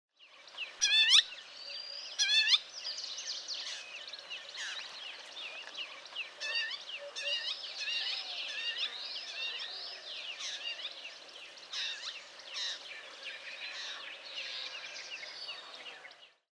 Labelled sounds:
Bay-backed Shrike (Lanius vittatus)
- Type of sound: call
- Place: Mysore-Ooty Rooad, The Nilgiris County, Tamil Nadu, India
- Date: 2017-04-18 8:15